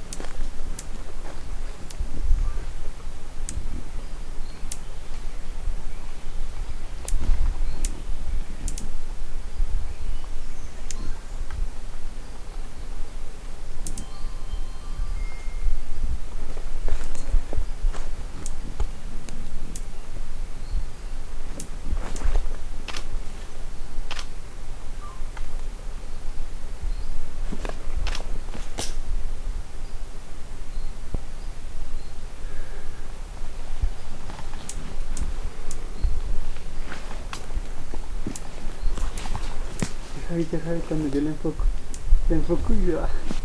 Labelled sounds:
Tyrian Metaltail (Metallura tyrianthina)
- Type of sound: call